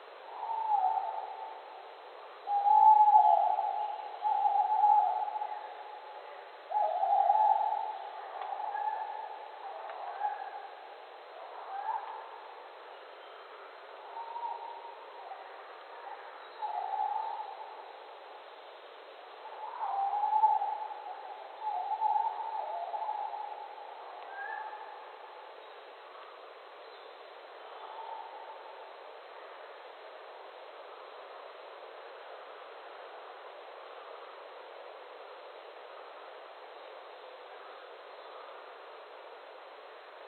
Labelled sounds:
Tawny Owl (Strix aluco)